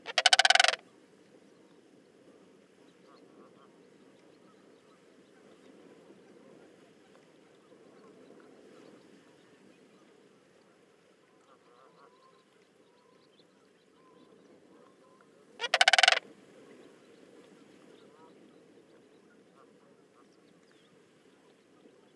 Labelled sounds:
Sandhill Crane (Antigone canadensis)
- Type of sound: call